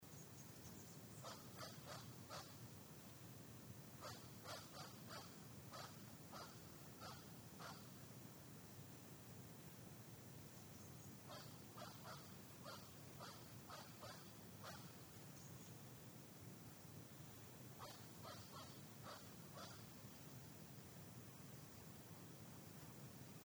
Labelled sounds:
Long-billed Crow (Corvus validus)
- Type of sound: flight call
- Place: Morotai, c km3 north of Sidowa, North Maluku, Indonesia
- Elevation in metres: 170
- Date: 2014-09-08 06:56